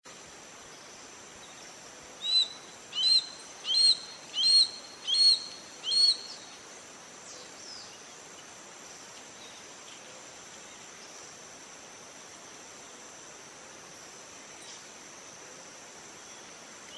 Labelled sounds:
Harris's Hawk (Parabuteo unicinctus)
- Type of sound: song
- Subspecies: harrisi
- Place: Hacienda La Clementina, Los Ríos, Ecuador
- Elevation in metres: 80
- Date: 2011-07-08 10:30